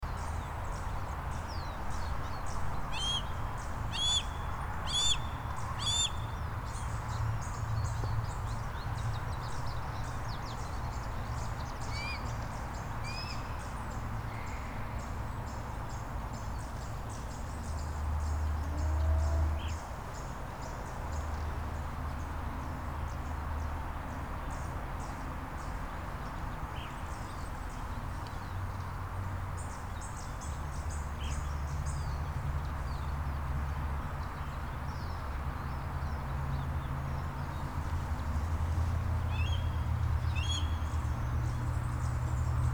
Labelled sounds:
Harris's Hawk (Parabuteo unicinctus)
- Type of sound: song
- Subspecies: harrisi
- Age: adult
- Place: Imbabura: Lago San Pablo, Ecuador
- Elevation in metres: 2835
- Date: 2022-09-06 10:48